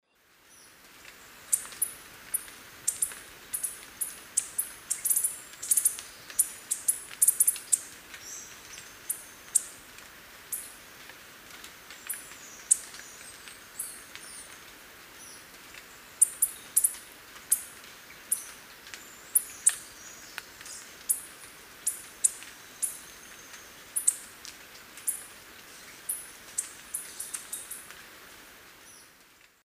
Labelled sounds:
Yellow-throated Bush Tanager (Chlorospingus flavigularis)
- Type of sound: alarm call
- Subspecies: marginatus
- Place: Esmeraldas: Río Negro Chico, S of Alto Tambo, Ecuador
- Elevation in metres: 1100